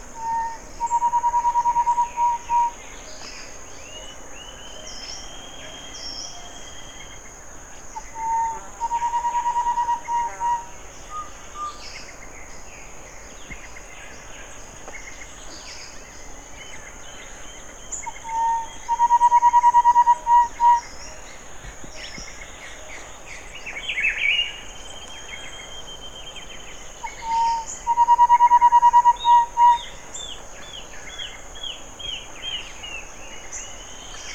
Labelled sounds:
Rufous-and-white Wren (Thryophilus rufalbus)
- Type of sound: song